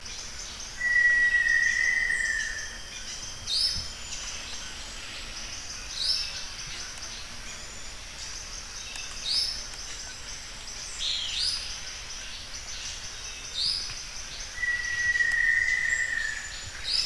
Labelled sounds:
Little Tinamou (Crypturellus soui)
- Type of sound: song
- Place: Carajás, Salobo area, Pará, Brazil
- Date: 2005-01-15 09:30
- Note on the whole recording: ID certainty 100%. (Archiv. tape 354 side B track 23 seq. A)